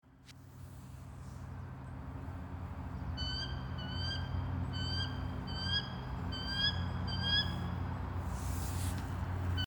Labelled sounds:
Bald Eagle (Haliaeetus leucocephalus)
- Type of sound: call
- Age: adult
- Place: Willamette Valley (near Portland), Multnomah County, Oregon, United States
- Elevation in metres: 80
- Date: 2021-04-07 10:00
- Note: Adult Bald Eagle calling while perched on branch near a juvenile Bald Eagle on same branch. Juvenile Bald Eagle moved farther down the branch away from adult while adult directed this call towards the juvenile. Presumed territorial behavior as an occupied nest with a is nearby